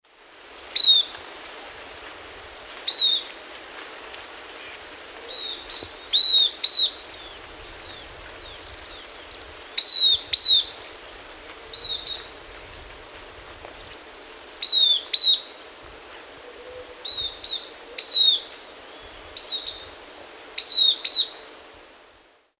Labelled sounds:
Southern Beardless Tyrannulet (Camptostoma obsoletum)
- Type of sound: call, calls
- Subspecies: sclateri
- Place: Loja: Macará-Zapotillo road, Ecuador
- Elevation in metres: 600